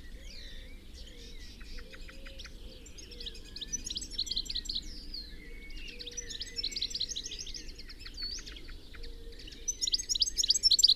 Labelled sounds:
Common Linnet (Linaria cannabina)